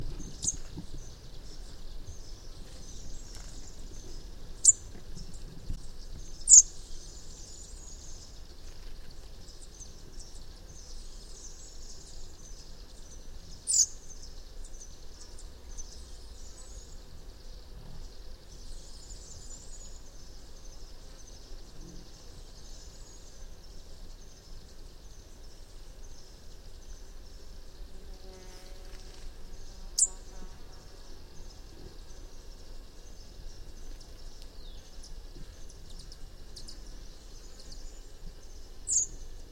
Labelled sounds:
Red Warbler (Cardellina rubra)
- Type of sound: call
- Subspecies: rubra
- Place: Mex, Jalisco, Volcano de Colima, Mexico
- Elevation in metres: 3700
- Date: 2017-01-06 15:00